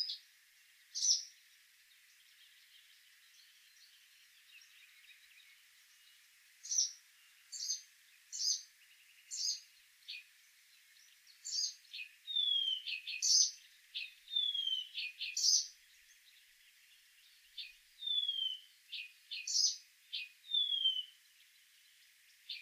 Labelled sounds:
Blyth's Reed Warbler (Acrocephalus dumetorum)
- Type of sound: song